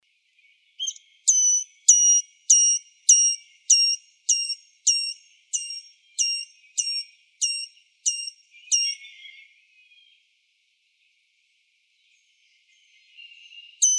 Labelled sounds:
Violet-crowned Hummingbird (Leucolia violiceps)
- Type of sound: song
- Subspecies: ellioti
- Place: Alamos, Sonora, Mexico
- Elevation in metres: 300
- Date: 2014-12-18 06:52
- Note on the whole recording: counter-singing from low in two different shrubs in residential area; interaction call at end; wheep call at the very start; heavily filtered for urban bedlam before sunrise (roosters etc.); 1st of 2 recordings of this situation, the other XC400834